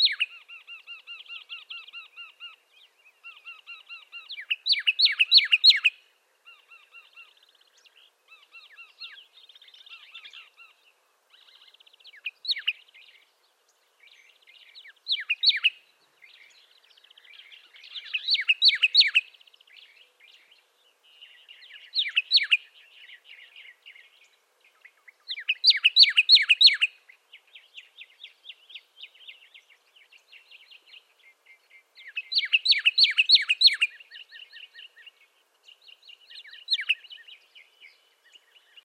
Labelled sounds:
Pyrrhuloxia (Cardinalis sinuatus)
- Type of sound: song